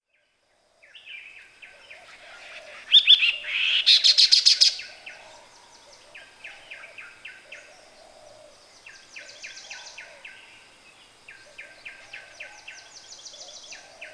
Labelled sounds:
Chestnut-capped Babbler (Timalia pileata)
- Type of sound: call
- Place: Unmarked Fire Trail, Sakaerat Environmental Research Station, Thailand
- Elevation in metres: 320
- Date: 2014-07-02 17:45